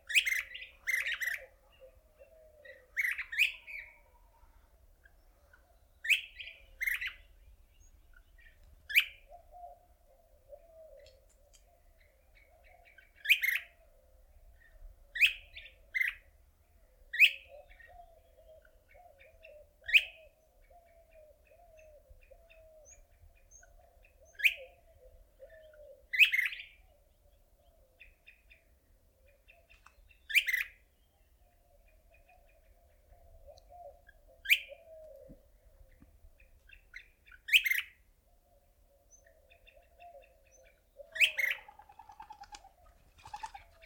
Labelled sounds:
Brown-crested Flycatcher (Myiarchus tyrannulus)
- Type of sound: call